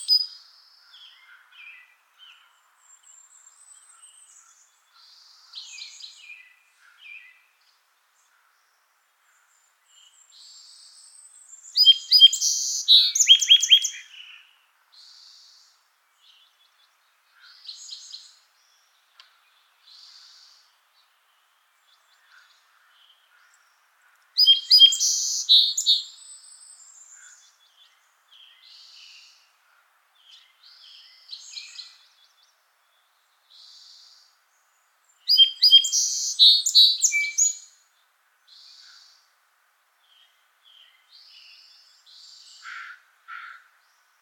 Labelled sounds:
Song Sparrow (Melospiza melodia)
- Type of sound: song